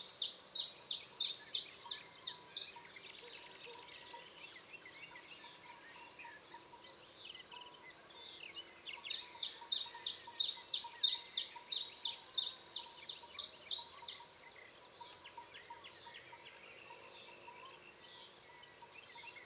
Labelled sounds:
Common Chiffchaff (Phylloscopus collybita)
- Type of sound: song